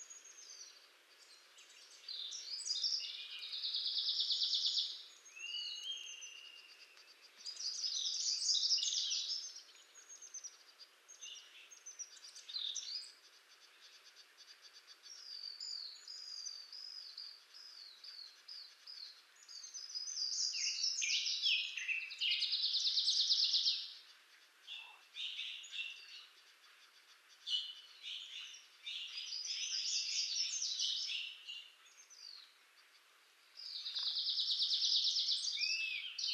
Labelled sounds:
Red-faced Warbler (Cardellina rubrifrons)
- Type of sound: song